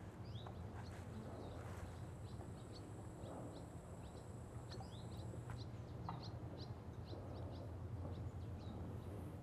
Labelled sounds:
Barn Swallow (Hirundo rustica)
- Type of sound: flight call
- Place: Stil's'ko, Mykolaivs'kyi district, Lviv Oblast, Ukraine
- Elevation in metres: 320
- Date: 2023-08-17 19:00